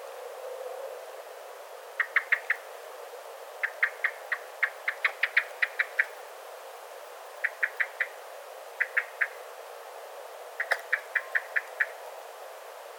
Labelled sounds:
Common Blackbird (Turdus merula)